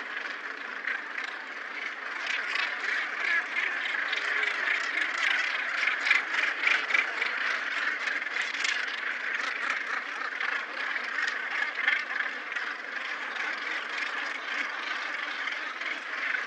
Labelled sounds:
Northern Gannet (Morus bassanus)
- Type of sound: call